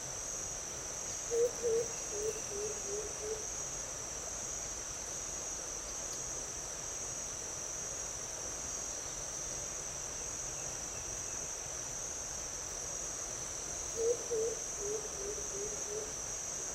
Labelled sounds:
Blue-headed Coucal (Centropus monachus)
- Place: Bakoumba, Lekoko, Haut-Ogooue, Gabon
- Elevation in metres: 550
- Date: 2021-08-15 09:08
- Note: From a sedges swamp